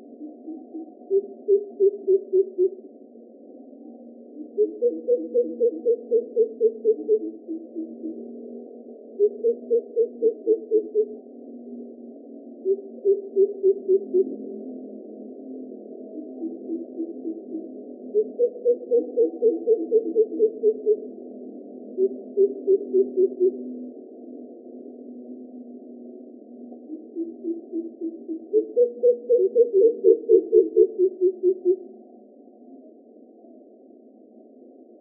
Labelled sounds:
Greater Coucal (Centropus sinensis)